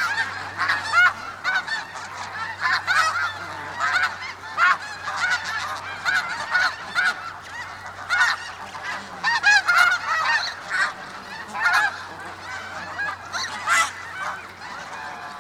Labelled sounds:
Snow Goose (Anser caerulescens)
- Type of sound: call